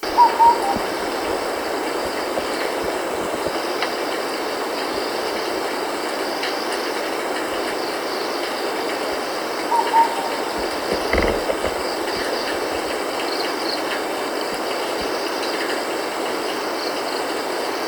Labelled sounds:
Sulawesi Cuckoo (Cuculus crassirostris)
- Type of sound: song
- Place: Sulawesi; Lore Lindu NP, near Kamarora, at the edge of the park, Indonesia
- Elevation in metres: 1700
- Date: 1997-08-09
- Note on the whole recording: Filtered out some noise. Bird (not seen) singing at night